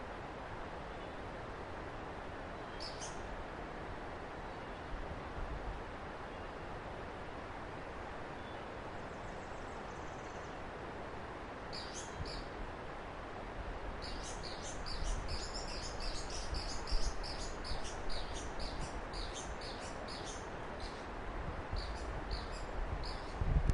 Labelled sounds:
Crested Ant Tanager (Habia cristata)
- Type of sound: call